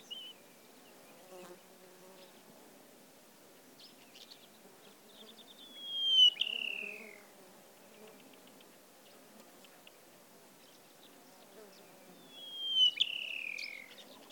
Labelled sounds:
African Rock Pipit (Anthus crenatus)
- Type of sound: song